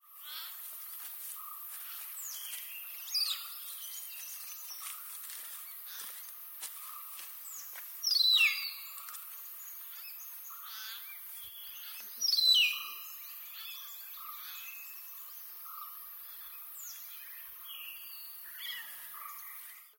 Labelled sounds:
Southern Hill Myna (Gracula indica)
- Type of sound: call
- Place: Poringal kuttu; Pariyaram, Thrissur, Kerala, India
- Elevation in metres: 100
- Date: 2016-02-07 10:00
- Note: from a tree 40 ft high